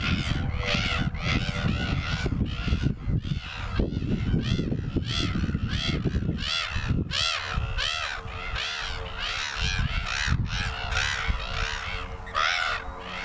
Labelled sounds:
Grey-headed Gull (Chroicocephalus cirrocephalus)
- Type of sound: call